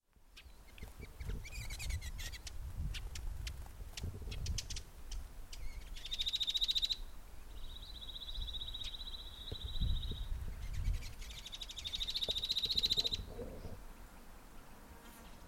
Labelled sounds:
Shining Sunbird (Cinnyris habessinicus)
- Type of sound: call, flight call, song
- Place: Wadi Darbat, Oman
- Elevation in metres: 400
- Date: 2015-12-03 08:30
- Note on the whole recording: Two males singing, and male and female feeding low on Datura flowers, before male returning to taller tree to call from again. Several cuts on same track here